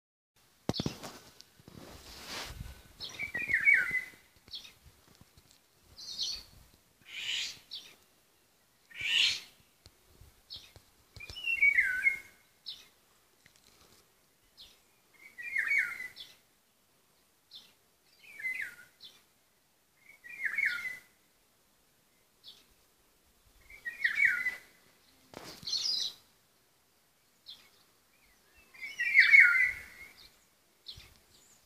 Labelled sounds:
Eurasian Golden Oriole (Oriolus oriolus)
- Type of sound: alarm call, song
- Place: Šušara, Južnobanatski okrug, Vojvodina, Serbia
- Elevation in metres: 20
- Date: 2015-05-02 14:00